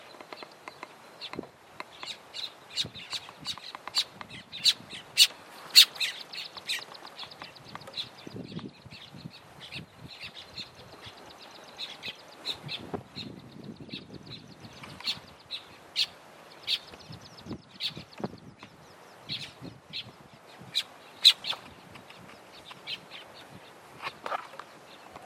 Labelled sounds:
Red-headed Finch (Amadina erythrocephala)
- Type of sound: call
- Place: Cradock, Stormberg District, Eastern Cape, South Africa
- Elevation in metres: 1100
- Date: 2016-10-08 15:30
- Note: A flock of bird seen and heard calling from some Acacia Karoo trees